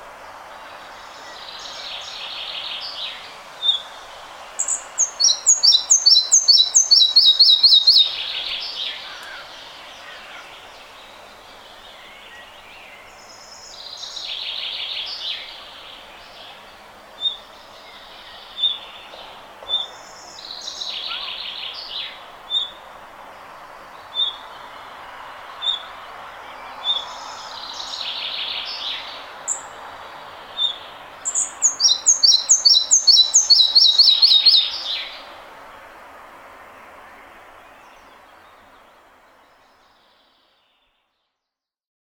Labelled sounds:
Red-breasted Flycatcher (Ficedula parva)